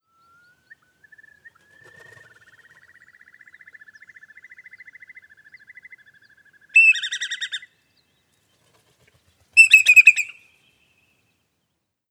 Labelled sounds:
Eurasian Whimbrel (Numenius phaeopus)
- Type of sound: alarm call
- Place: Gransjön, Vilhelmina Municipality, Västerbotten County, Sweden
- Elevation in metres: 550
- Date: 2022-06-09 19:00